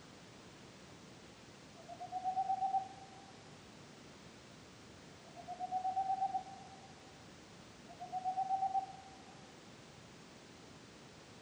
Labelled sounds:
Boreal Owl (Aegolius funereus)
- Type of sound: song